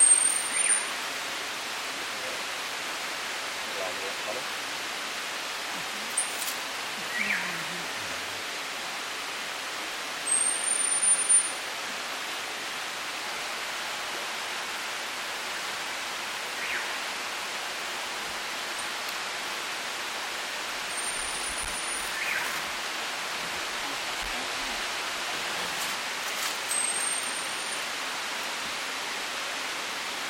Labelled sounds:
Timor Stubtail (Urosphena subulata)
- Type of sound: song